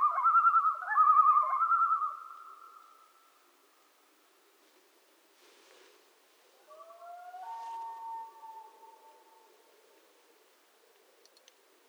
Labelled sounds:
Common Loon (Gavia immer)